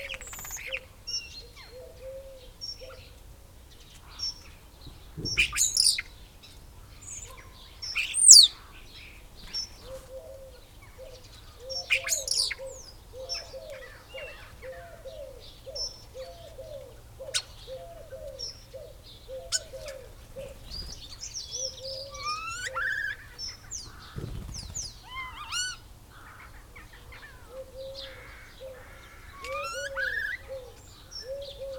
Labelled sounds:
Common Starling (Sturnus vulgaris)
- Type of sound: call